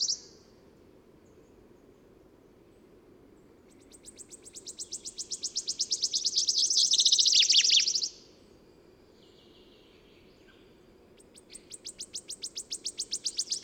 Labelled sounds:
Wood Warbler (Phylloscopus sibilatrix)
- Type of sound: song